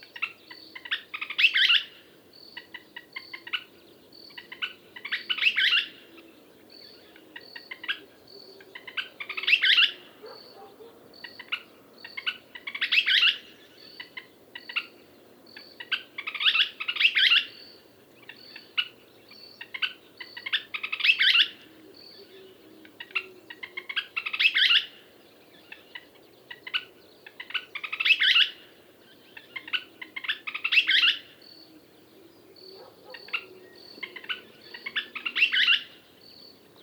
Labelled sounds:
Western Kingbird (Tyrannus verticalis)
- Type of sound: song